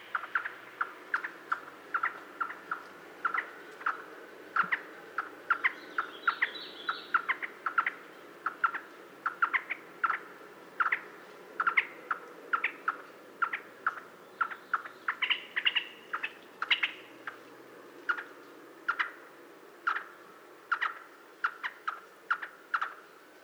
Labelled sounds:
Mountain Trogon (Trogon mexicanus)